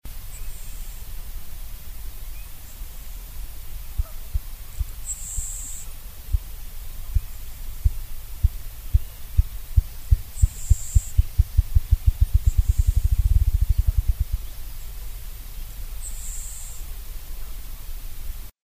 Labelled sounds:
Ruffed Grouse (Bonasa umbellus)
- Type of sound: drumming
- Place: Foam Lake No. 276 (near Margo), Division No. 10, Saskatchewan, Canada
- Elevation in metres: 550
- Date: 2013-05-30 03:00